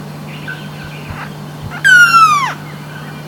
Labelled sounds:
Black-headed Berryeater (Carpornis melanocephala)
- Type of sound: song
- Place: Alto Ribeira State Park (PETAR), São Paulo State, Brazil
- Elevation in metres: 440
- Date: 2008-10-30